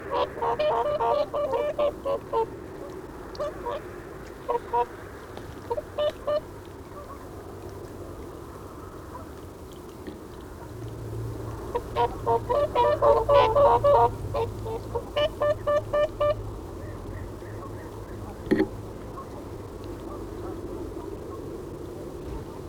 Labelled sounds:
Whooper Swan (Cygnus cygnus)
- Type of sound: call
- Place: Fairburn Ings, North Yorkshire, England, United Kingdom
- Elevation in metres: 10
- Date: 1995-12-26